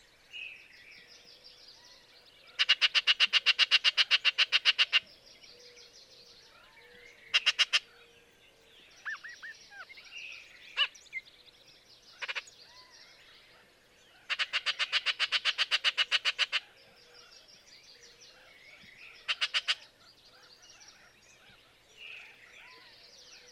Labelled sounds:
Bullock's Oriole (Icterus bullockii)